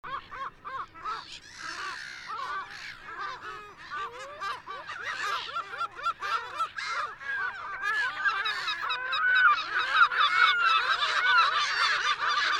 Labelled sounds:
Lesser Black-backed Gull (Larus fuscus)
- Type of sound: call
- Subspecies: fuscus
- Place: Tampere, Tampere, Pirkanmaa, Finland
- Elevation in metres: 110
- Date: 2007-05-12 13:00
- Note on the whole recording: Small group at a rubbish dump at the start of breeding season. Most of the group will breed at the shores and islands of nearby lakes